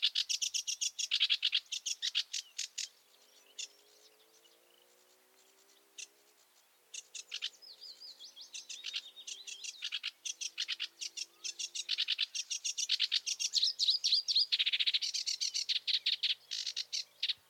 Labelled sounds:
Sedge Warbler (Acrocephalus schoenobaenus)
- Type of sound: song